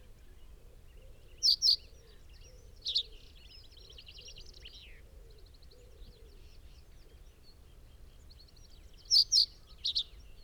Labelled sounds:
Common Reed Bunting (Emberiza schoeniclus)
- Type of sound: song